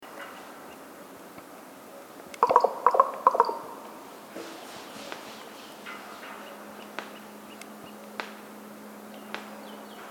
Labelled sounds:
Northern Raven (Corvus corax)
- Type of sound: pair calling and bill snapping
- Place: Terelj, Erdene, Töv, Mongolia
- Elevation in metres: 1500
- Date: 2017-06-09 06:53